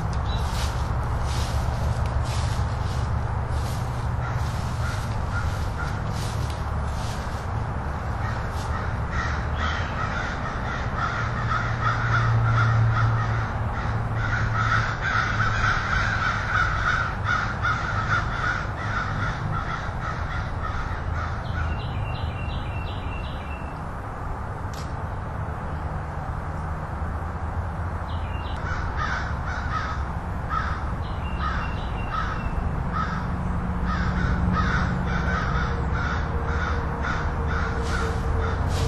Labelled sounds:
American Crow (Corvus brachyrhynchos)
- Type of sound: call